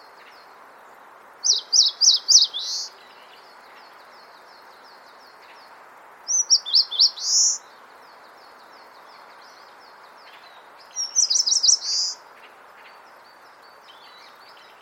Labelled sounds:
Eastern Crowned Warbler (Phylloscopus coronatus)
- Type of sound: song